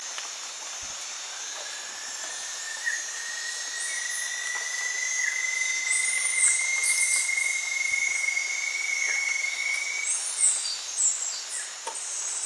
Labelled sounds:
Cinnamon-rumped Foliage-gleaner (Philydor pyrrhodes)
- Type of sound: song
- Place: Regina, Rivière de la Manaré, French Guiana
- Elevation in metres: 50
- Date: 2019-04-22 07:30